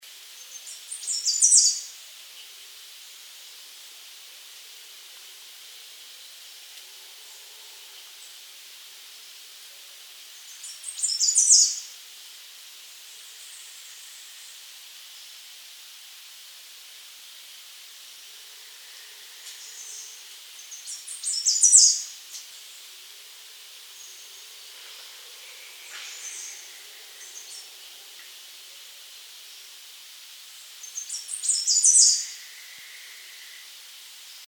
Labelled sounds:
White-lored Warbler (Myiothlypis conspicillata)
- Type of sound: song
- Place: RNA El Dorado, Sierra de Santa Marta, Magdalena, Colombia
- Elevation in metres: 1900
- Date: 2007-02-10 07:15
- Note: From one bird, but they usually sing in pairs